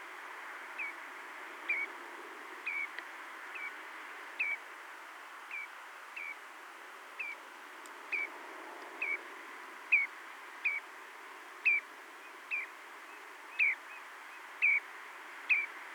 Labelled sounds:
Eurasian Dotterel (Charadrius morinellus)